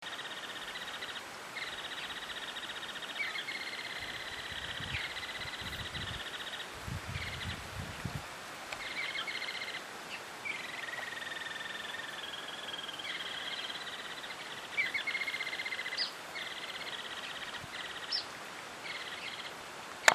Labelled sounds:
Rusty-backed Antwren (Formicivora rufa)
- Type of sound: metros call
- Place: Porto Estrela, Mato Grosso Aproximadamente, Brazil
- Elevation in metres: 850
- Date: 2017-07-18 15:30